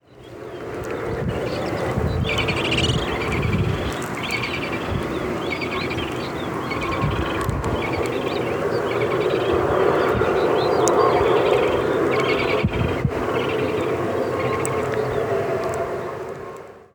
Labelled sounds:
Parakeet Auklet (Aethia psittacula)
- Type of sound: call
- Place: Gambell, Alaska, United States
- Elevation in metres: 0
- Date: 2023-06-05 11:44